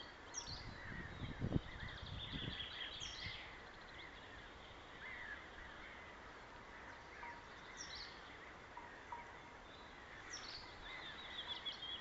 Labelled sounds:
White Wagtail (Motacilla alba)
- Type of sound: call